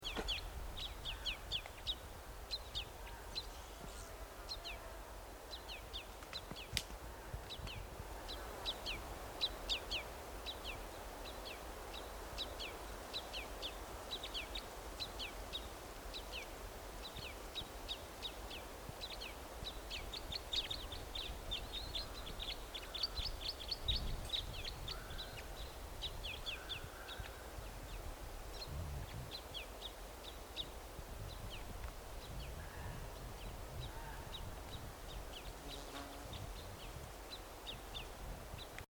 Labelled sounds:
Red Crossbill (Loxia curvirostra)
- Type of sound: call, contact call
- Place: Sodankylä, Sompio, Finland
- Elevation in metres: 250
- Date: 2011-07-20